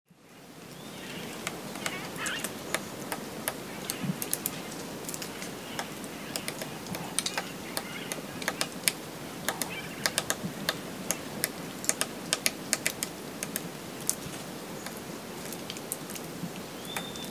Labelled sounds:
Ecuadorian Piculet (Picumnus sclateri)
- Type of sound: drumming
- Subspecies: sclateri
- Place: Reserva Natural La Ceiba (Zapotillo - Loja) Cabeza de Toro, Ecuador
- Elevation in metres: 460
- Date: 2014-09-03 07:00